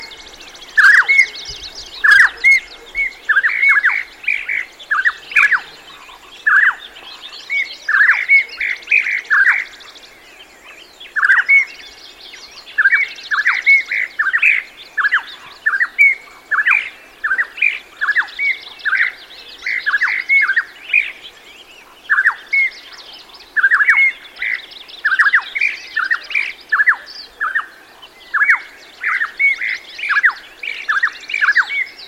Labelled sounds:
Black-streaked Scimitar Babbler (Erythrogenys gravivox)
- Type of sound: call, song
- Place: Erlangshan, Sichuan, China
- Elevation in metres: 2600
- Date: 2015-06-08 10:00